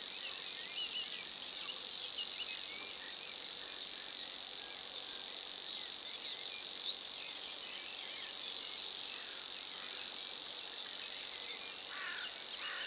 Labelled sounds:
Savi's Warbler (Locustella luscinioides)